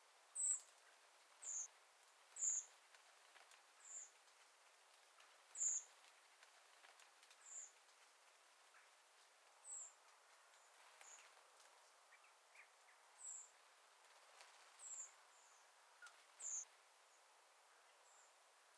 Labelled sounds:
Redwing (Turdus iliacus)
- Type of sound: flight call
- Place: Underhill Farm, Peak National Park, Staffordshire, England, United Kingdom
- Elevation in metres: 340
- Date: 2018-11-26 08:00